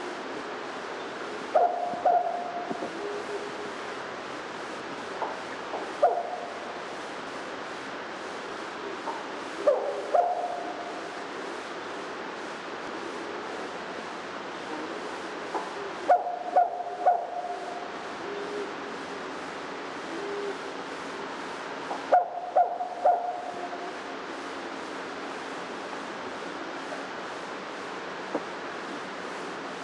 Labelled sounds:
Sungrebe (Heliornis fulica)
- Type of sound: call, song
- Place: Rio do Coco, Parque Estadual do Cantão, Pium, Tocantins, Brazil
- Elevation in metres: 140
- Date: 2000-01-16 8:40